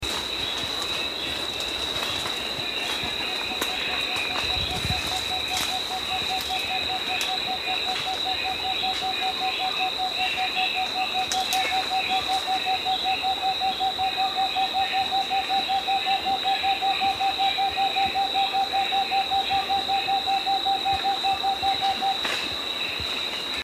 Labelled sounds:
Rufescent Screech Owl (Megascops ingens)
- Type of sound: song
- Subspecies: colombianus
- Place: Otun Quimbaya Reserve, Colombia
- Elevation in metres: 1900